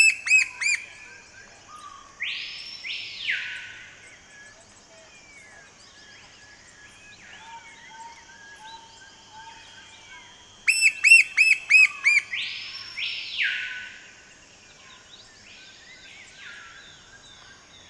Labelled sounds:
Cream-colored Woodpecker (Celeus flavus)
- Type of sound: call